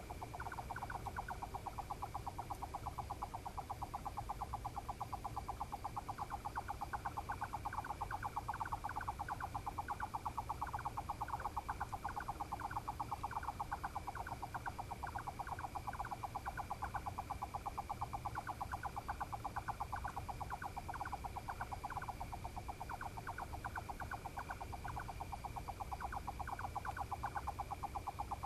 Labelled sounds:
Red-necked Nightjar (Caprimulgus ruficollis)